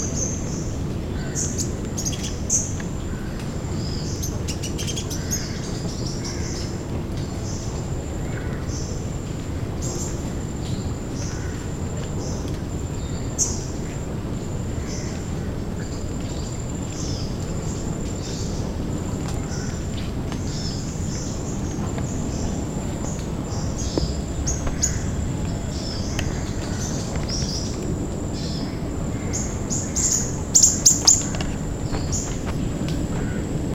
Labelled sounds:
Copper-throated Sunbird (Leptocoma calcostetha)
- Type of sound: song